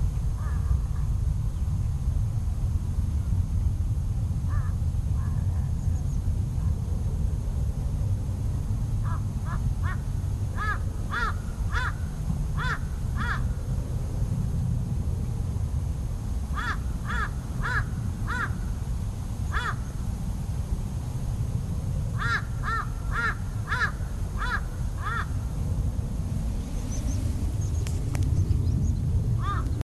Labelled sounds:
Large-billed Crow (Corvus macrorhynchos)
- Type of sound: call